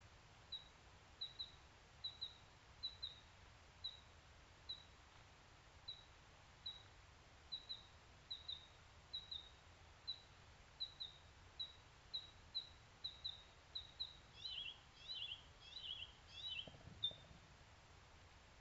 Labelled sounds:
Bluethroat (Luscinia svecica)
- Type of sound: variety of phrases
- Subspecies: volgae
- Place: Poretskiy rayon, Chuvashia 80 song, Russian Federation
- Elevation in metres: 9
- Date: 2013-04-20 21:30